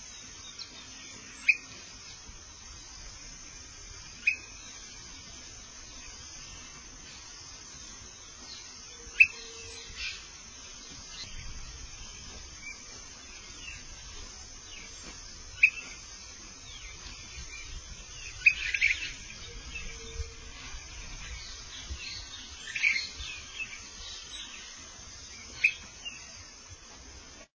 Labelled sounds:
Brown-crested Flycatcher (Myiarchus tyrannulus)